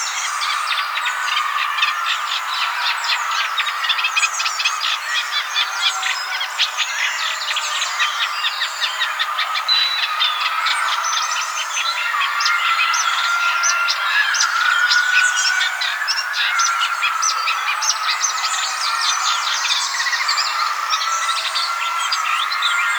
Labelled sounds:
Eurasian Reed Warbler (Acrocephalus scirpaceus)
- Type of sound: song